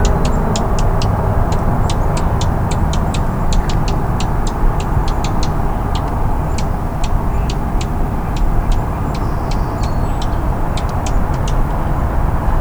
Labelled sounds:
Dark-eyed Junco (Junco hyemalis)
- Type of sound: call
- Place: Yard, Croton, New York, United States
- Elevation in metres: 20
- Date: 2021-03-20 12:00